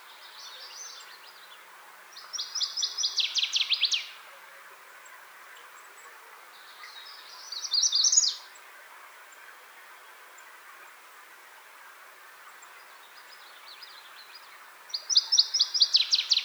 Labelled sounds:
Northern Waterthrush (Parkesia noveboracensis)
- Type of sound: song